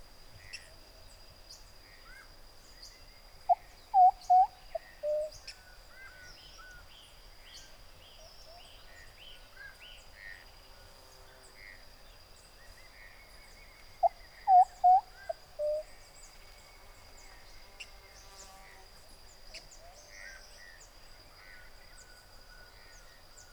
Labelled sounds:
Plumbeous Pigeon (Patagioenas plumbea)
- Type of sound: song